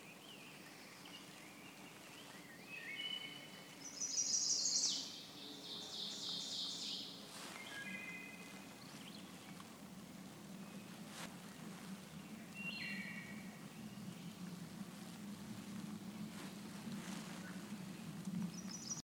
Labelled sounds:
Chestnut-sided Warbler (Setophaga pensylvanica)
- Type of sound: song